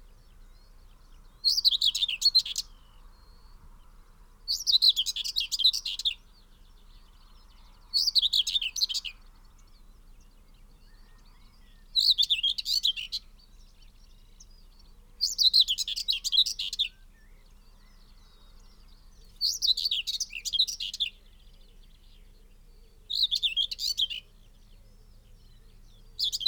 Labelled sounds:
Common Whitethroat (Curruca communis)
- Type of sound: song